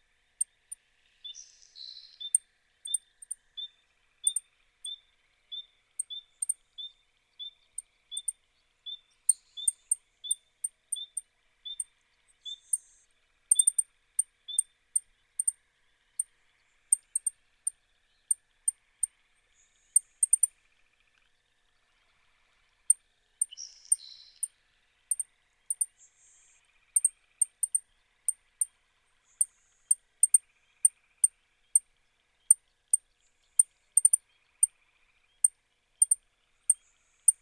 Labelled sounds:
LeConte's Sparrow (Ammospiza leconteii)
- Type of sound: call